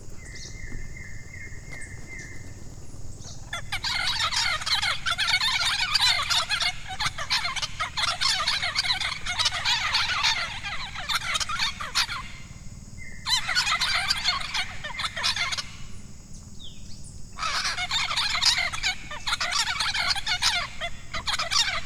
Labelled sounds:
Chestnut-fronted Macaw (Ara severus)
- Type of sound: call
- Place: Peru CICRA, Madre de Dios, PE, Bolivia
- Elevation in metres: 350
- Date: 2006-08-12 08:10